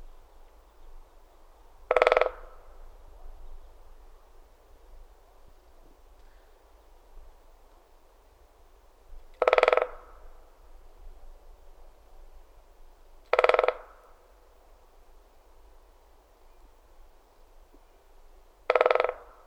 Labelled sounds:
Great Spotted Woodpecker (Dendrocopos major)